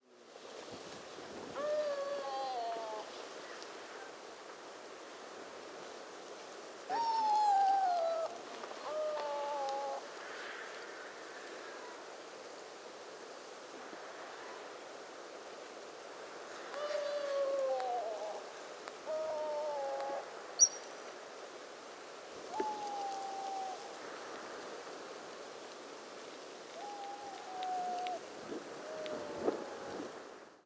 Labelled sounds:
Zino's Petrel (Pterodroma madeira)
- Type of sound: flight call, nocturnal flight call
- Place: Madeira, Portugal
- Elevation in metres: 1700
- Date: 2022-07-12 23:30